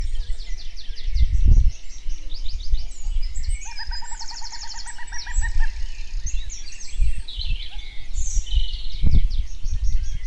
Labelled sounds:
Common Cuckoo (Cuculus canorus)
- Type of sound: call, song
- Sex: male, uncertain
- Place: Bishops Wood, near Chipnall, Shropshire/Staffordshire, England, United Kingdom
- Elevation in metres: 140
- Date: 2022-06-09 04:00
- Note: Unusual song/call variant from a perched cuckoo (sex unknown - male in vicinity)